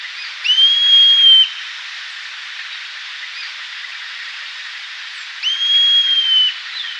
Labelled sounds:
Rusty-margined Flycatcher (Myiozetetes cayanensis)
- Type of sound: call
- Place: Roura, Beauséjour, French Guiana
- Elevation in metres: 110
- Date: 2018-04-04 09:00